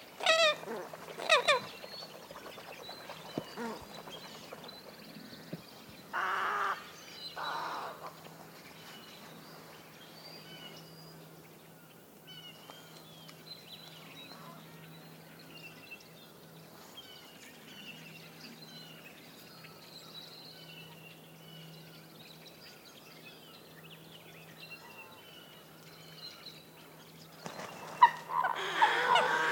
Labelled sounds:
Common Gallinule (Gallinula galeata)
- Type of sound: call